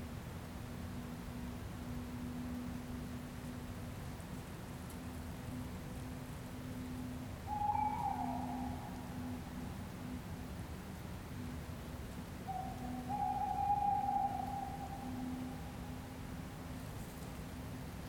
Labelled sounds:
Tawny Owl (Strix aluco)
- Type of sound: song